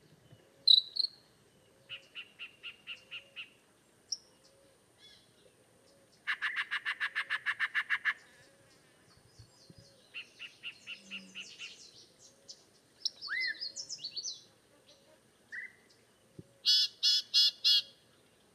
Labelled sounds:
Yellow-breasted Chat (Icteria virens)
- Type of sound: song